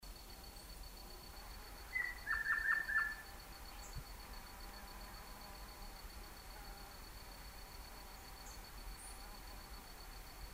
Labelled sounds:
Bay Antpitta (Grallaria capitalis)
- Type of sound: song
- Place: Ulcumano Lodge near Oxapampa. Pasco., Peru
- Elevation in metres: 2000
- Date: 2011-07-15